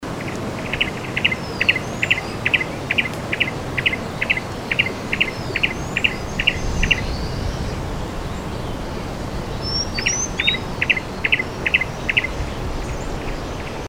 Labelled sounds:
Yellow-breasted Apalis (Apalis flavida)
- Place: Hotel grounds - Nairobi Kenya, Kenya
- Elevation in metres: 1790
- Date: 2005-10-15 12:30
- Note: This bird was calling from a very well treed suburb just beyond the fence of a huge hotel with beautiful treed grounds etc. Ideal Apalis habitat